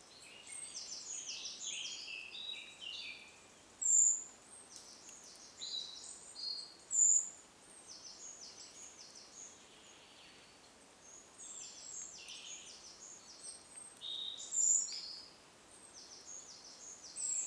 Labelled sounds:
Eurasian Treecreeper (Certhia familiaris)
- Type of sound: call